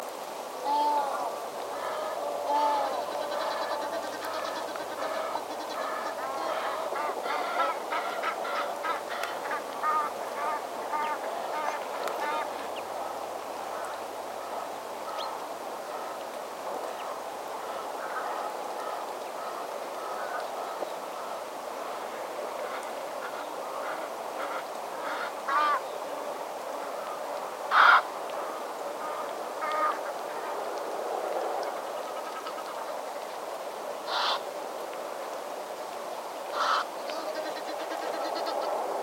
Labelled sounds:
Egyptian Goose (Alopochen aegyptiaca)
- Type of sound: call
- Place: Giessen (near Hungen), Gießen, Hessen, Germany
- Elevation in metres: 130
- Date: 2015-10-12 12:00